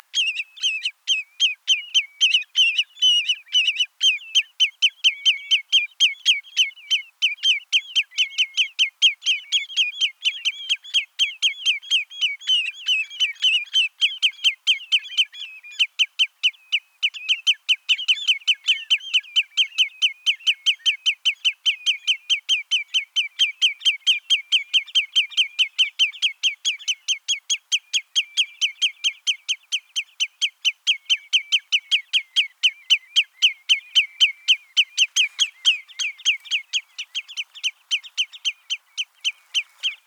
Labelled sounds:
Common Redshank (Tringa totanus)
- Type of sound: alarm call
- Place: Raurejaure, Sweden
- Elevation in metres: 850
- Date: 2014-07-01 06:00
- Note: Heavy, hysterical, alarms after flushing the bird accidentally from the nest